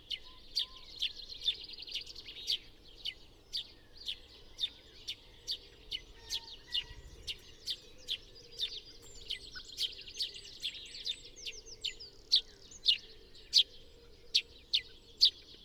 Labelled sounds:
Eurasian Tree Sparrow (Passer montanus)
- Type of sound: song